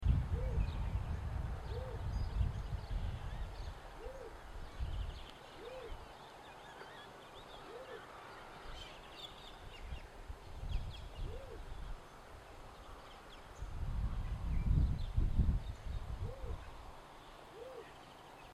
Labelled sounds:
Crested Pigeon (Ocyphaps lophotes)
- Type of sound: call
- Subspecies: lophotes
- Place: Cape Jervis, South Australia, Australia
- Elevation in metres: 80
- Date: 2014-01-21 16:00